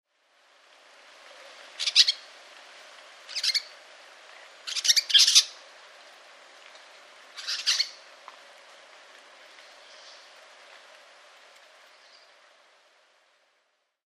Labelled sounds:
Rarotonga Monarch (Pomarea dimidiata)
- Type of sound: call
- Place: Tengatangi, Atiu, Cook Islands, New Zealand
- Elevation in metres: 20
- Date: 2012-07-30 14:15